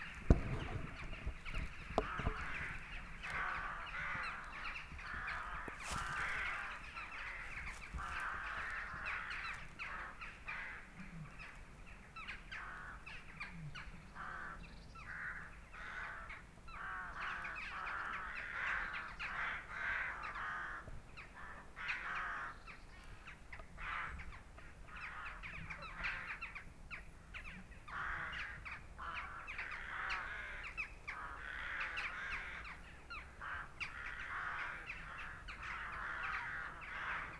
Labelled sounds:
Rook (Corvus frugilegus)
- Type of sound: call
- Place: Långsjön, Björklinge, Uppsala län, Sweden
- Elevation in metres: 30
- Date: 2022-04-03 11:30